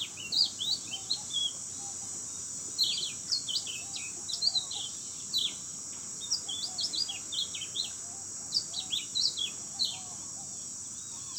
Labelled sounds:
Lemon-bellied Flyrobin (Microeca flavigaster)
- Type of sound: song